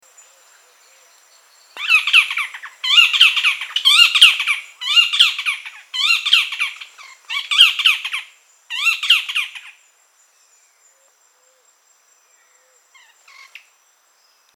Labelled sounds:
Ultramarine Kingfisher (Todiramphus leucopygius)
- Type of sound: call
- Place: Mt Austen, Guadalcanal, Solomon Islands
- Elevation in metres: 300
- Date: 2015-09-20 7:58